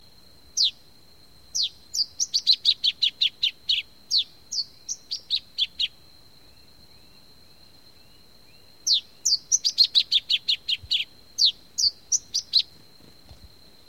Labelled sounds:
Southern Yellowthroat (Geothlypis velata)
- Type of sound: alarm call, call
- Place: Poções, Bahia, Brazil
- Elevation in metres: 1000
- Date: 2016-03-02 6:50